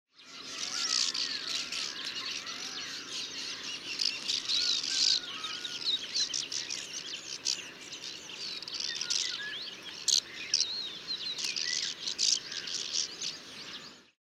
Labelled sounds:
Streak-throated Swallow (Petrochelidon fluvicola)
- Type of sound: call
- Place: Rishikesh canal road, India
- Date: 2019-04-20 06:00